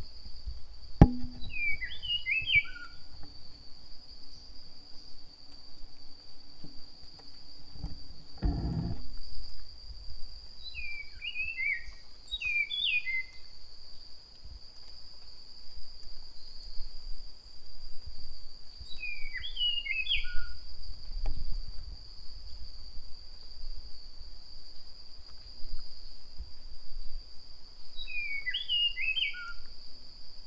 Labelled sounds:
Sooty-headed Wren (Pheugopedius spadix)
- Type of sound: song